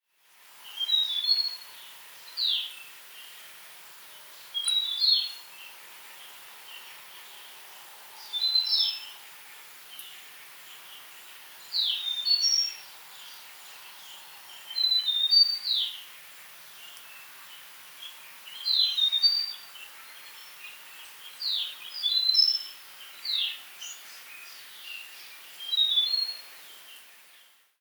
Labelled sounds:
Yellow-bellied Warbler (Abroscopus superciliaris)
- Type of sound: song
- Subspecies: superciliaris
- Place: Pha Ngern valley and viewpoint, Vang Vieng, Vientiane Province, Laos
- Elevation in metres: 500
- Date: 2023-01-12 07:00